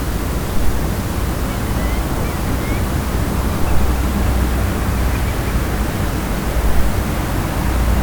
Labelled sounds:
Black-tailed Godwit (Limosa limosa)
- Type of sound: call, flight call
- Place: Amersfoort, Amersfoort, Utrecht, Netherlands
- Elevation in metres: 10
- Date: 2019-02-28 00:55
- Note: Night recording in garden. I think this is Limosa Limosa. Unfortunately a recording of very poor quality